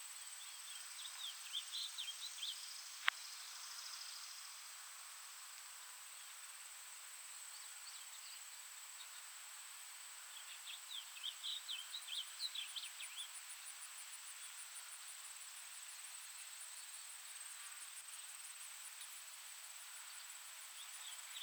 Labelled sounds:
Blue Grosbeak (Passerina caerulea)
- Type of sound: song
- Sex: male
- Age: adult
- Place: Schuylkill Township (near Valley Forge), Chester County, Pennsylvania, United States
- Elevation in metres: 60
- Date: 2022-07-28 10:00
- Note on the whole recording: Observed one adult male carrying food at Valley Forge National Historic Park. Amplified, high pass filter. Recorded with Olympus LS-P4 Linear PCM Recorder